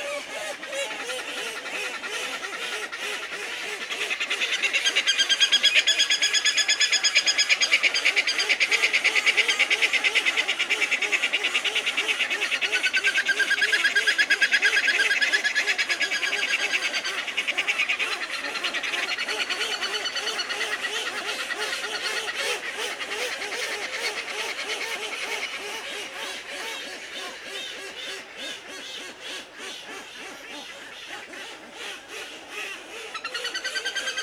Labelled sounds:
Westland Petrel (Procellaria westlandica)